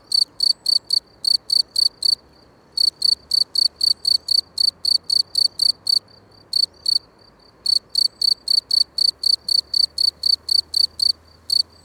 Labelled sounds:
Field Cricket (Gryllus campestris)
- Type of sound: calling song